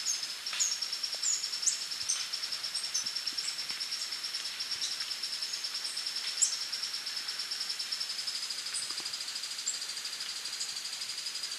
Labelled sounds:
Long-tailed Woodnymph (Thalurania watertonii)
- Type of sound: song